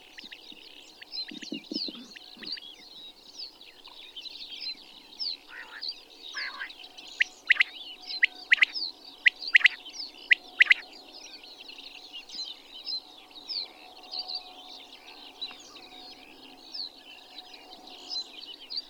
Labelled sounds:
Common Quail (Coturnix coturnix)
- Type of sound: song